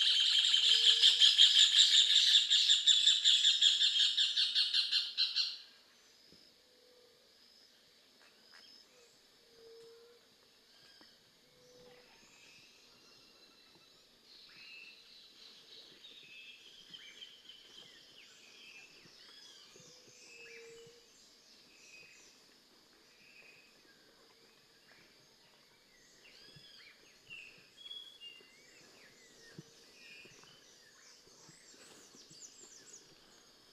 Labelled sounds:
Rufous Hornero (Furnarius rufus)